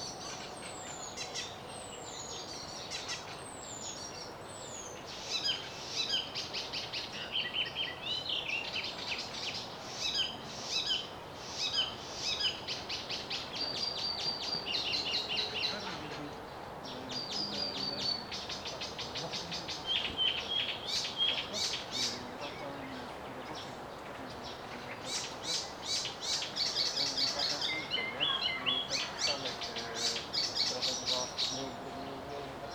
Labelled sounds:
Icterine Warbler (Hippolais icterina)
- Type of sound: song